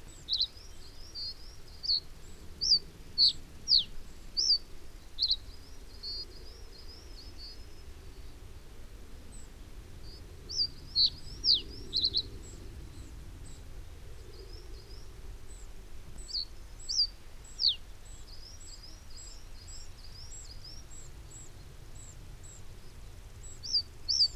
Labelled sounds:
Common Reed Bunting (Emberiza schoeniclus)
- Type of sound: song